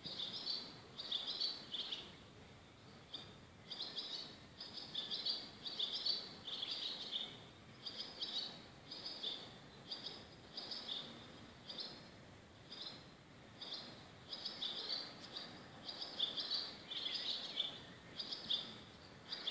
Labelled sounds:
Barn Swallow (Hirundo rustica)
- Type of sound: call